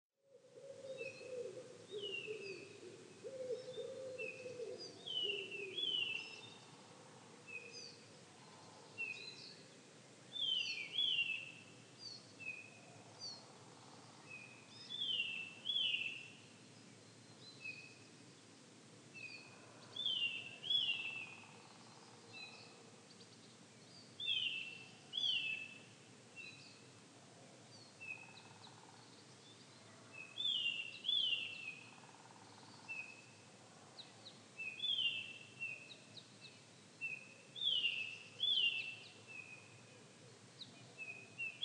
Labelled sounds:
Eurasian Bullfinch (Pyrrhula pyrrhula)
- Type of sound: song
- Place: Toftberget, Östervåla area, Uppland, Sweden
- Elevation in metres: 70
- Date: 2013-04-11 06:30